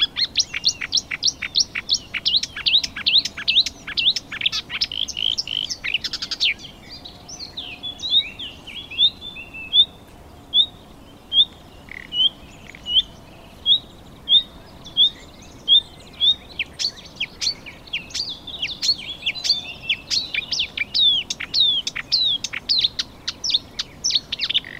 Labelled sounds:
Marsh Warbler (Acrocephalus palustris)
- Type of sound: song